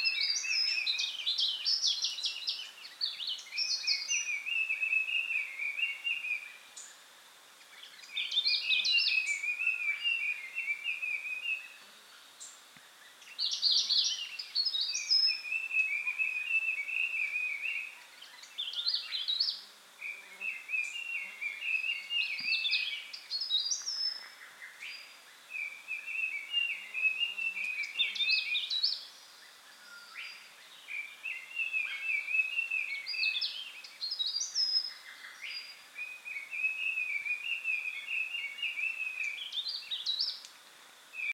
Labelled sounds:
Lompobattang Leaf Warbler (Phylloscopus sarasinorum)